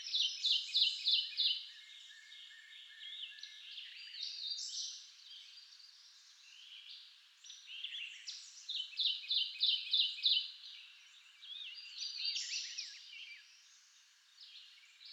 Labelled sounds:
Kentucky Warbler (Geothlypis formosa)
- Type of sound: song